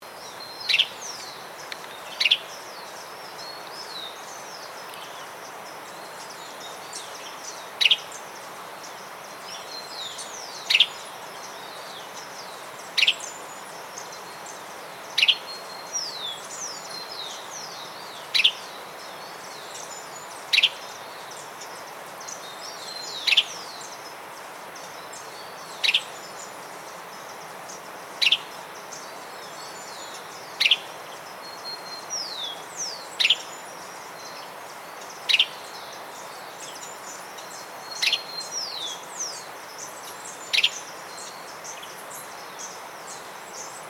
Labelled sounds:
Flame-colored Tanager (Piranga bidentata)
- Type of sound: call
- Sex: male
- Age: adult
- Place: Hotel Savegre, San Gerardo de Dota, San José, Costa Rica
- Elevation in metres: 2200
- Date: 2020-12-13 05:30
- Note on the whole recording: About 5m away in manicured gardens on forest edge